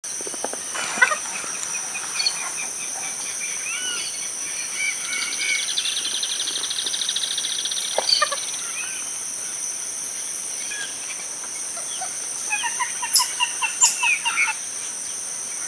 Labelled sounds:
Purple Gallinule (Porphyrio martinica)
- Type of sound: song
- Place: Santa Rita do Novo Destino, Goiás, Chácara Jayrson, Brazil
- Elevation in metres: 500
- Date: 2018-11-16 7:15